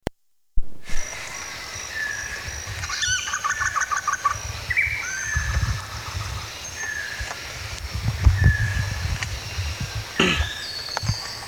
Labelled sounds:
Rufous-headed Woodpecker (Celeus spectabilis)
- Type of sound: call, song
- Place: Sachavacayoc Lodge, Tambopata, Peru
- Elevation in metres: 270
- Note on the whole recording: Song and calls of chick in nest, 24 hours before permanently leaving the nest. Song of male parent bird in background